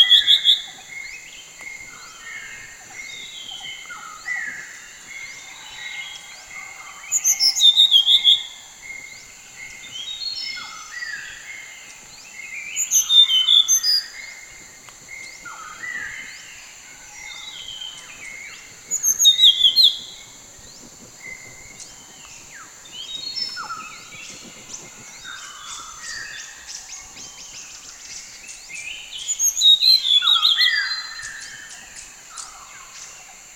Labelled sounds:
Blue-throated Blue Flycatcher (Cyornis rubeculoides)